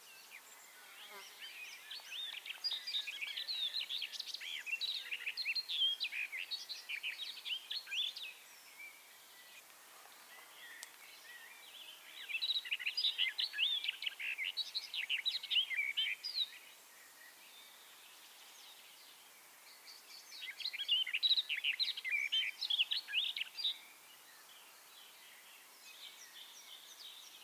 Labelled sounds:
Barred Warbler (Curruca nisoria)
- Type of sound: song
- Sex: male
- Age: adult
- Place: Kreisfreie Stadt Berlin (near Berlin), Berlin, Germany
- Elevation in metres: 50
- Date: 2022-05-15 18:00